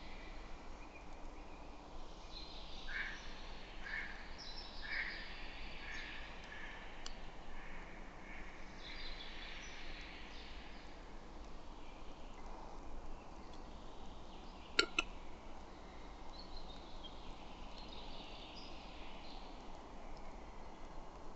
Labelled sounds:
Western Capercaillie (Tetrao urogallus)